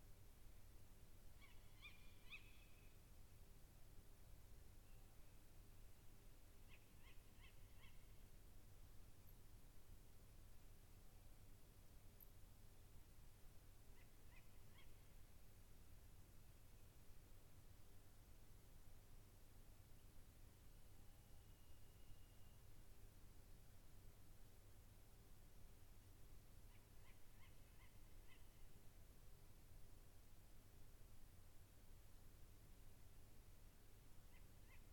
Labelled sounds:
Tawny Owl (Strix aluco)